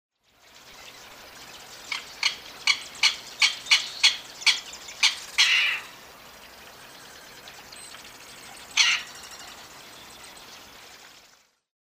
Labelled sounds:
Ridgway's Rail (Rallus obsoletus)
- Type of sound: call
- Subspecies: yumanensis
- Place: north end of Garst Rd, Calipatria, Imperial County, California, United States
- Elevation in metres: -70
- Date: 2018-01-18 17:56